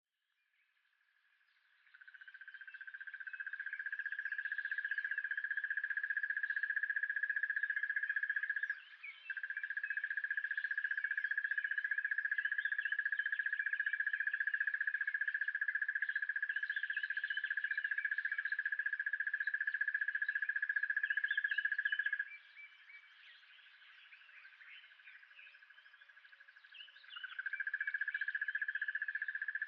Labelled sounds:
Crested Barbet (Trachyphonus vaillantii)
- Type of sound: song
- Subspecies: vaillantii
- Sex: male
- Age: adult
- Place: St Lucia Park (near Ntulindawo), uMkhanyakude District Municipality, KwaZulu-Natal, South Africa
- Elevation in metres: 130
- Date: 2022-12-14 12:27